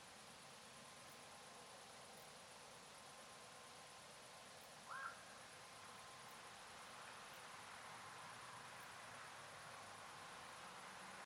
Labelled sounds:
Black-crowned Night Heron (Nycticorax nycticorax)
- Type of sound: nocturnal flight call